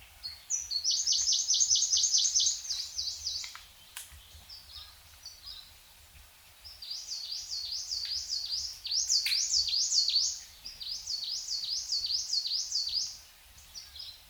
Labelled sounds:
Claudia's Leaf Warbler (Phylloscopus claudiae)
- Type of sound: song